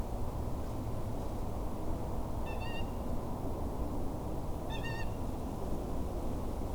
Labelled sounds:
Eurasian Coot (Fulica atra)
- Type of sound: nocturnal flight call
- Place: Great Britain (near Huddersfield), West Yorkshire, England, United Kingdom
- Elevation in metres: 150
- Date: 2021-03-24 23:53